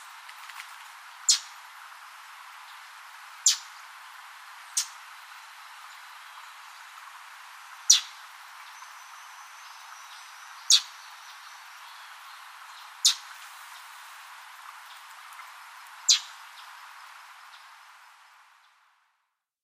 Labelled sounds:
Rufous Gnateater (Conopophaga lineata)
- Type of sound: call
- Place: Itatiaia NP, Tres Picos trail, RJ, Brazil
- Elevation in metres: 1300
- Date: 2016-08-27 16:30